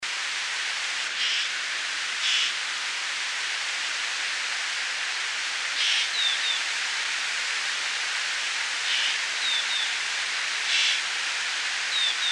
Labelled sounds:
White-collared Jay (Cyanolyca viridicyanus)
- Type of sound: call
- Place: Corani, Chapare, Cochabamba, Bolivia
- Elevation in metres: 3300
- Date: 2021-02-25 18:10